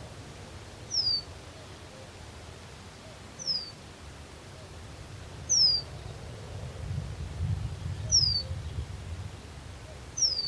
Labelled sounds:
Eurasian Penduline Tit (Remiz pendulinus)
- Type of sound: call